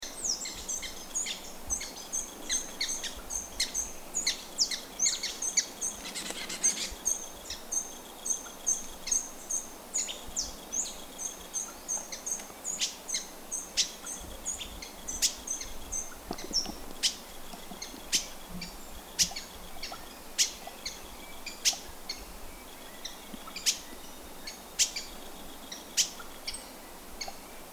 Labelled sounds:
Grey-throated Warbling Finch (Microspingus cabanisi)
- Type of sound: call, song
- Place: Monte Alegre, Telêmaco Borba, Paraná, Brazil
- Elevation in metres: 850
- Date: 2012-07-28 07:00
- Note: FNJV 29655 - Casa da Floresta